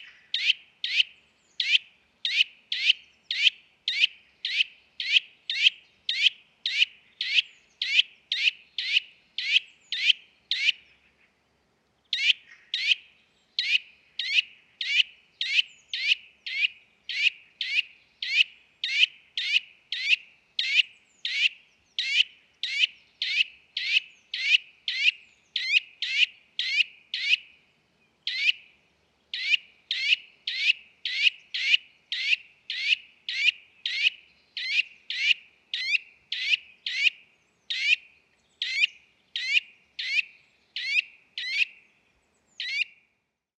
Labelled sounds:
Eurasian Nuthatch (Sitta europaea)
- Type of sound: call